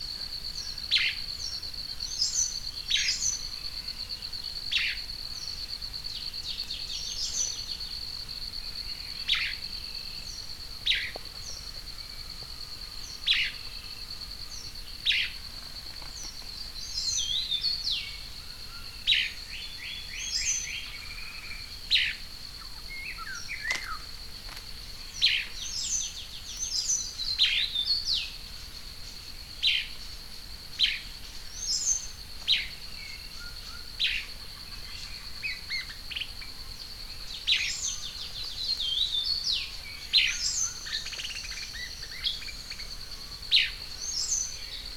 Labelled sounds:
Belted Flycatcher (Xenotriccus callizonus)
- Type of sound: song
- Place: Canyon del Sumidero, Chiapas, Mexico
- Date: 2003-04-15 07:30
- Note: ID certainty 100%. (Archiv. tape 167 side A track 29 seq. A)